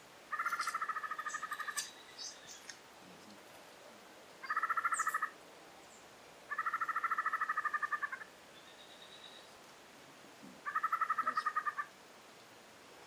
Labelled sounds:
Planalto Slaty Antshrike (Thamnophilus pelzelni)
- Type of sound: call
- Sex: male
- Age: adult
- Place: Cristianópolis, Fazenda Marco Polo - Goiás, Brazil
- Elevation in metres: 800
- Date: 2022-07-08 17:00